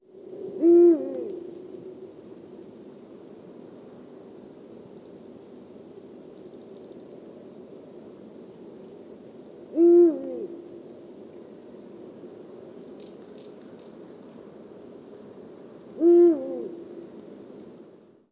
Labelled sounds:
Eurasian Eagle-Owl (Bubo bubo)
- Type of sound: song
- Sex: female, male
- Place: Umeå stad, Västerbottens län, Sweden
- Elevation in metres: 10
- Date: 2020-03-14 19:30
- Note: Bill snapping (female) at 00:12.5-14.5 s Undisclosed locality